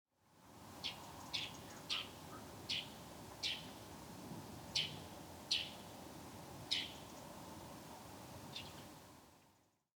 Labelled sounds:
Alpine Accentor (Prunella collaris)
- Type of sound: flight call
- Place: Cordes-sur-Ciel, Tarn, Occitanie, France
- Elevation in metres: 280
- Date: 2022-12-12 07:40